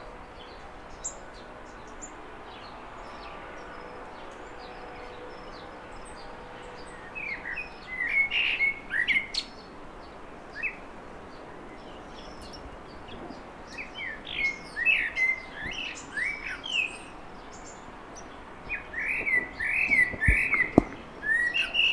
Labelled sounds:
Common Blackbird (Turdus merula)
- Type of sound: song